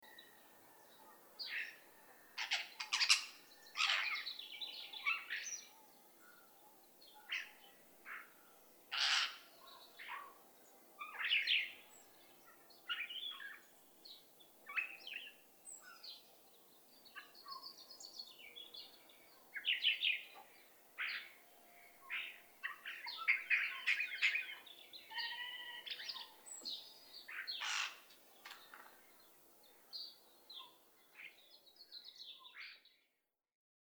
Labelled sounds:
Common Starling (Sturnus vulgaris)
- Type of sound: song
- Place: Giske, Møre og Romsdal, Norway
- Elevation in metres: 0
- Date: 2013-03-22 15:30